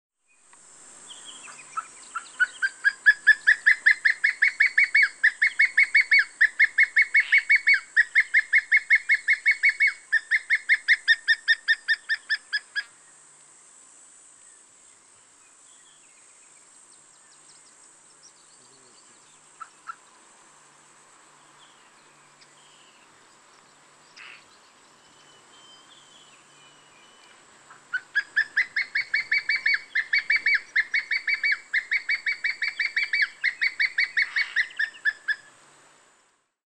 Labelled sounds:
Bradfield's Hornbill (Lophoceros bradfieldi)
- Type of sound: song
- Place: Mahango Game reserve, Namibia
- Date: 2016-11-18 9:00